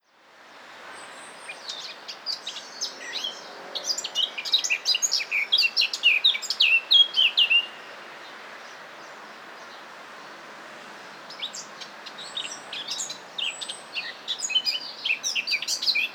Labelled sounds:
Eurasian Blackcap (Sylvia atricapilla)
- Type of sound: song
- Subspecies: gularis
- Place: São José (near Ponta Delgada), Ponta Delgada, Azores, Portugal
- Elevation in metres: 40
- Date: 2015-07-01 10:00